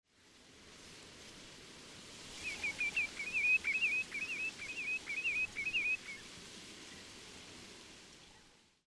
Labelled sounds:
Lesser Yellowlegs (Tringa flavipes)
- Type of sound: song
- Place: Pietkowo, Podlaskie Voivodeship, Poland
- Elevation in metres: 130
- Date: 2020-05-29 19:00
- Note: Third record of Lesser Yellowlegs for Poland. Bird was found on May 28 on fish ponds near Pietkowo in NE Poland by Tomasz Tumiel. Bird stayed at this location for few days